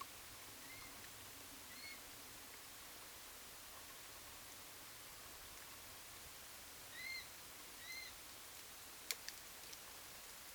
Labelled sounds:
Little Grebe (Tachybaptus ruficollis)
- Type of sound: nocturnal flight call
- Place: Arrondissement de Lisieux (near Bavent), Calvados, Normandie, France
- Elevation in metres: 30
- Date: 2023-04-06 05:00
- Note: 00:02 00:07 00:08 s